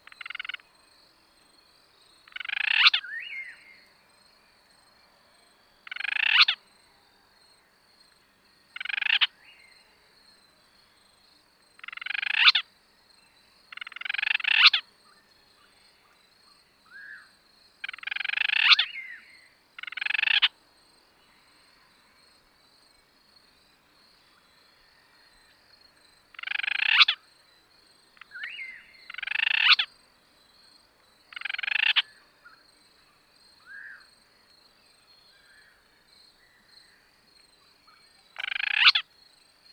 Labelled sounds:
White-throated Flycatcher (Empidonax albigularis)
- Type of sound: song